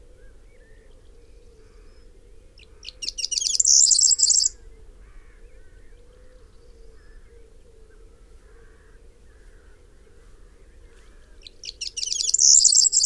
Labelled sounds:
Corn Bunting (Emberiza calandra)
- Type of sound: call, song
- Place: Ryedale District (near West Lutton), North Yorkshire, England, United Kingdom
- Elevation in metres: 100
- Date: 2012-05-06 06:26
- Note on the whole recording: Corn bunting singing soundscape ... not filtered ... parabolic ... bird scarers